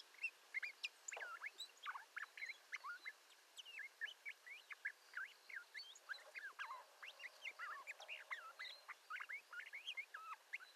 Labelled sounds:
Curve-billed Thrasher (Toxostoma curvirostre)
- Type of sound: whisper song